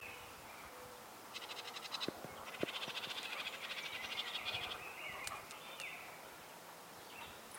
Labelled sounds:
House Wren (Troglodytes aedon)
- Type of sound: call
- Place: Peterborough, Peterborough County, Ontario, Canada
- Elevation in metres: 220
- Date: 2015-06-29 19:00
- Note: Three birds came in to pishing and were calling along split rail fence. Bird was recorded along 13th road near Northeys Road. May be American Robin, Song Sparrow and possibly Vireo in background